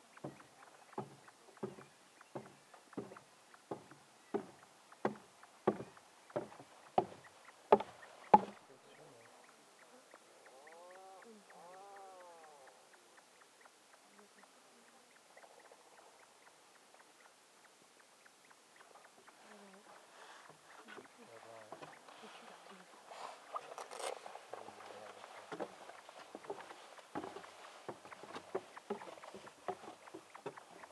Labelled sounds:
Atlantic Puffin (Fratercula arctica)